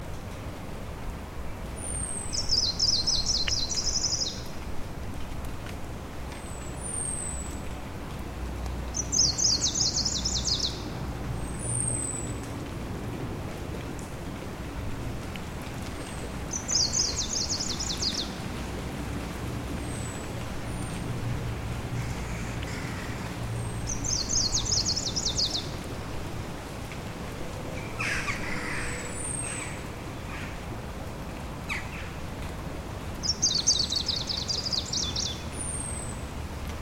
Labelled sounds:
Greenish Warbler (Phylloscopus trochiloides)
- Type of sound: song
- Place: Alphen aan den Rijn, Burg. Visserpark., Netherlands
- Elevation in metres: 0
- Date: 2011-06-21 06:35